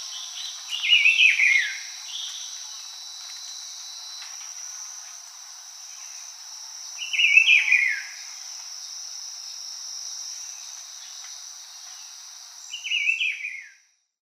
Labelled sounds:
Rufous-browed Peppershrike (Cyclarhis gujanensis)
- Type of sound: song